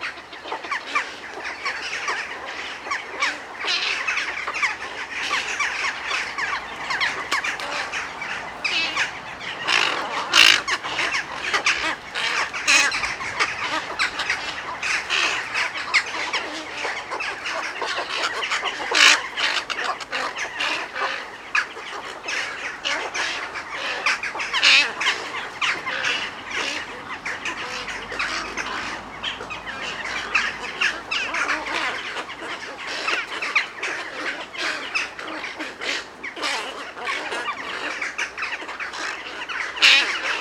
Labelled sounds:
Western Cattle Egret (Bubulcus ibis)